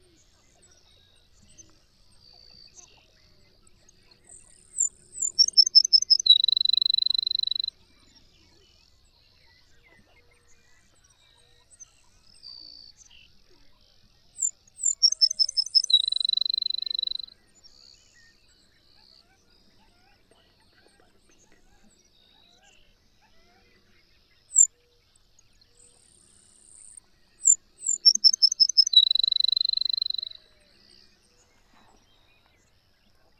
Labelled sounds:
Baird's Sparrow (Centronyx bairdii)
- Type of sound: song